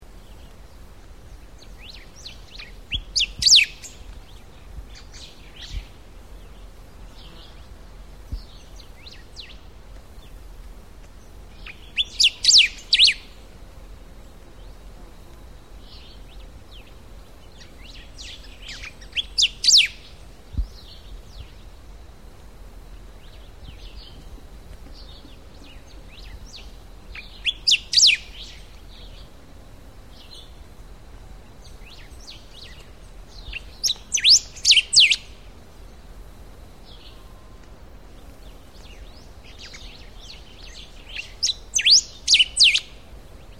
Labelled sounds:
Golden-billed Saltator (Saltator aurantiirostris)
- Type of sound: song
- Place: Along road down to the Río Khatu; near Inquisivi, La Paz, Bolivia
- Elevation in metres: 2050
- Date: 1994-01-29 9:00
- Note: Also other birds